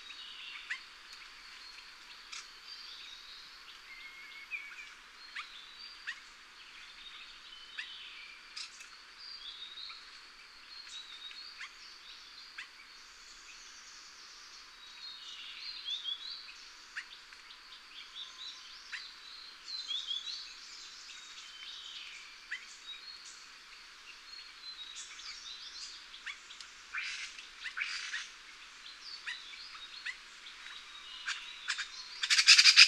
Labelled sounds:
Coral-billed Scimitar Babbler (Pomatorhinus ferruginosus)
- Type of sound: alarm call, call
- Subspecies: dickinsoni
- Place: forest along road between Mang Ri and Ngọc Linh, Kon Tum province, Vietnam
- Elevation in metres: 1900
- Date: 2017-02-14 07:11
- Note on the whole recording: Ssp inferred from location